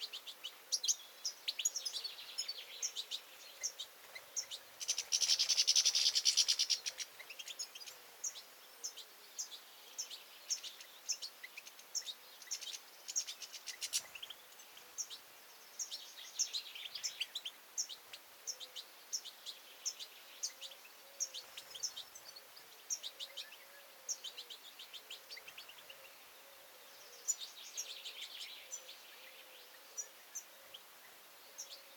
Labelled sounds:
European Goldfinch (Carduelis carduelis)